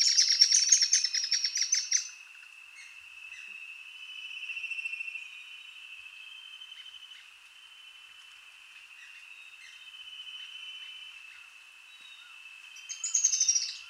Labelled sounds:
Streak-capped Spinetail (Cranioleuca hellmayri)
- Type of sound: song